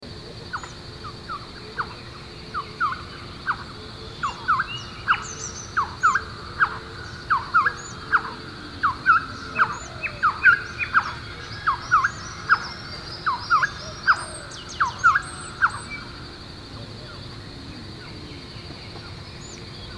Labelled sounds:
Helmeted Friarbird (Philemon buceroides)
- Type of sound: song
- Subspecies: neglectus
- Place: Sumba: forest patch in eastern Sumba, Indonesia
- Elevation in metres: 750
- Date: 2012-08-12 07:05